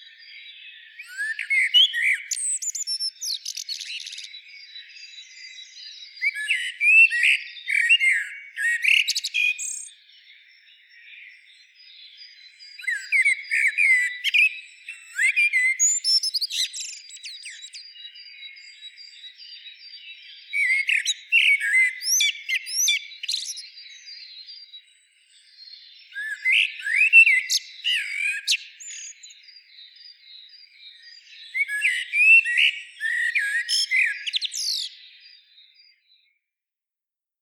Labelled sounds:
Common Blackbird (Turdus merula)
- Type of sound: song